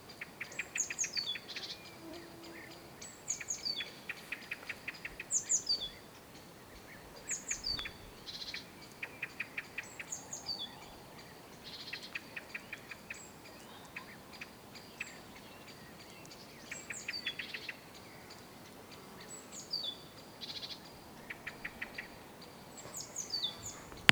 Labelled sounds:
Common Blackbird (Turdus merula)
- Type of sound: call